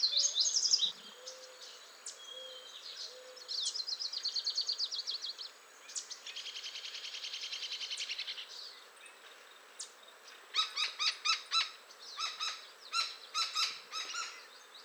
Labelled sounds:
Gila Woodpecker (Melanerpes uropygialis)
- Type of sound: call